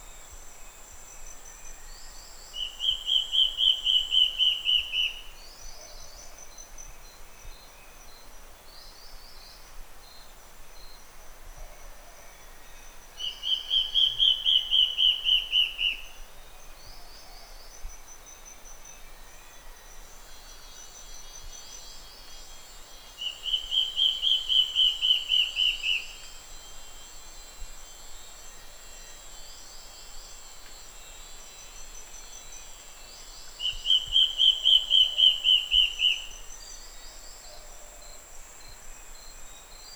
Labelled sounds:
Black-faced Antbird (Myrmoborus myotherinus)
- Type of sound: song